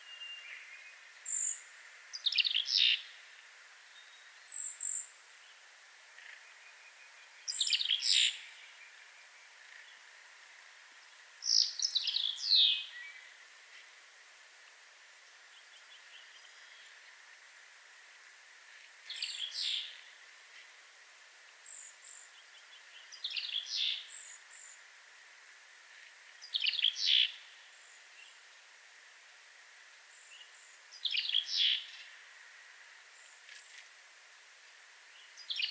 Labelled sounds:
Mexican Chickadee (Poecile sclateri)